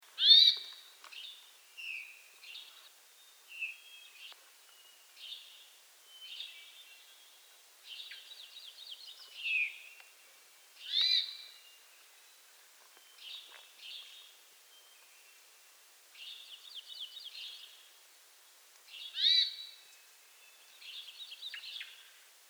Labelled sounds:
Hermit Thrush (Catharus guttatus)
- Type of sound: call
- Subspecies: auduboni
- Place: Hannagan Meadow region, Greenlee County, Arizona, United States
- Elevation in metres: 2700
- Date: 2019-05-29 19:41